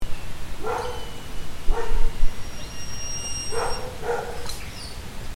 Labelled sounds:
Red-bellied Grackle (Hypopyrrhus pyrohypogaster)
- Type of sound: call
- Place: La Estrella, Antioquia, Colombia
- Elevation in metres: 2100
- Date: 2017-07-04 16:00
- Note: Different individual , single male flying over a garden near forest edge. Very close to the urban area. Recording distance was 6 meters probably?